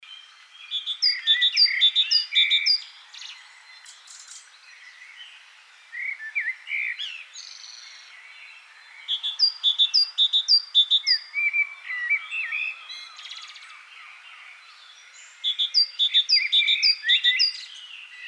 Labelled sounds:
Great Tit (Parus major)
- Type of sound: song
- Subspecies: newtoni
- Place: Eldred Ave, Brighton and Hove, England, United Kingdom
- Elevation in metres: 50
- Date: 2020-04-12 06:06